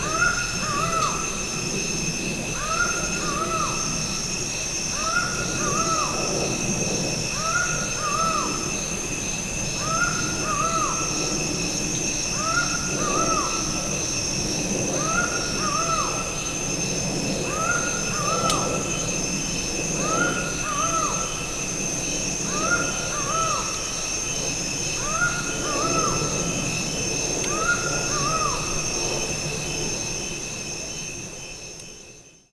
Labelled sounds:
Laughing Falcon (Herpetotheres cachinnans)
- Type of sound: song